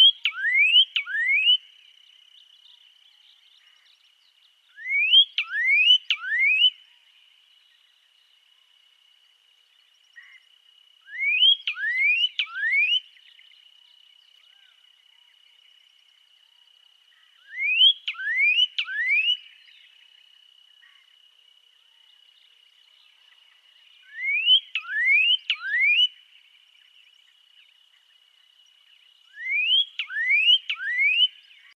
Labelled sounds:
Pyrrhuloxia (Cardinalis sinuatus)
- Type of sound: song